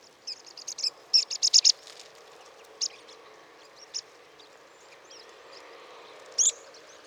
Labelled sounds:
European Rock Pipit (Anthus petrosus)
- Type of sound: call, social calls
- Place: Île-de-Sein, Finistère, Bretagne, France
- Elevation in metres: 0
- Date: 2020-08-31 07:00